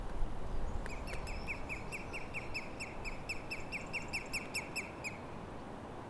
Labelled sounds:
Common Greenshank (Tringa nebularia)
- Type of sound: call
- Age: adult
- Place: Kinloch, Isle of Rum, Scotland, United Kingdom
- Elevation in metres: 10
- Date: 2021-04-04 10:11